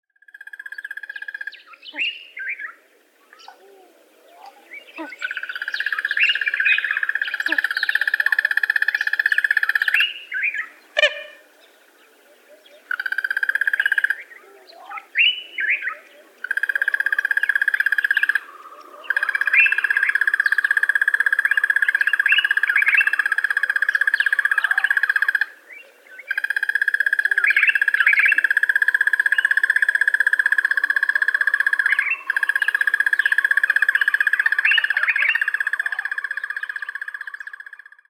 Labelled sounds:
Crested Barbet (Trachyphonus vaillantii)
- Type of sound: song
- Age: adult
- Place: City of Matlosana (near Hartbeesfontein), Southern DC, North West, South Africa
- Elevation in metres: 1500
- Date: 2021-08-22 06:00
- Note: Calling from top of dead Willow tree at small farm dam